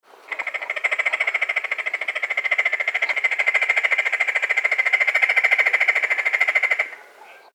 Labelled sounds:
Red-fronted Coua (Coua reynaudii)
- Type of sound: song
- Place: Ranomafana National Park, Madagascar
- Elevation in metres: 950
- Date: 2019-08-09